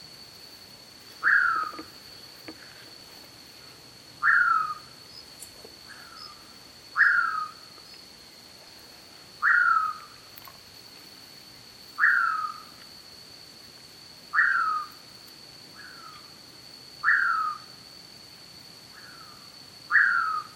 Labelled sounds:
Ocellated Poorwill (Nyctiphrynus ocellatus)
- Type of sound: song
- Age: adult
- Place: Parque Estadual Altamiro de Moura Pacheco, Goianápolis, Goiás, Brazil
- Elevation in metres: 800
- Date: 2023-02-05 5:27
- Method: in the hand